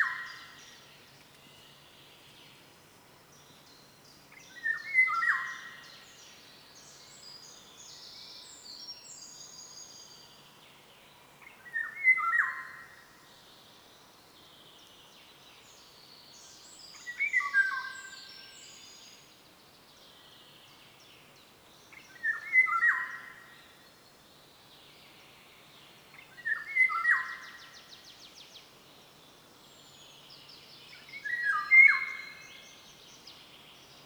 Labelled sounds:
Eurasian Golden Oriole (Oriolus oriolus)
- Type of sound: song